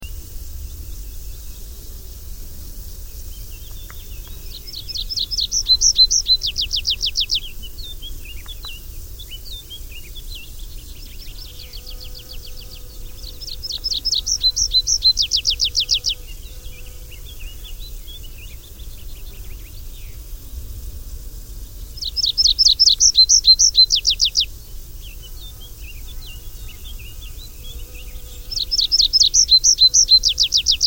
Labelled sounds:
Tree Pipit (Anthus trivialis)
- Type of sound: song
- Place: Auroux, Lozère, Occitanie, France
- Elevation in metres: 1100
- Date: 2018-07-16 09:00